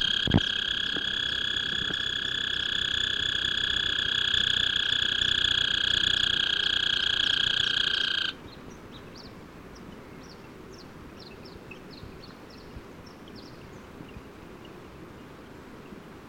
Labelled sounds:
Paramo Tapaculo (Scytalopus opacus)
- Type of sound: song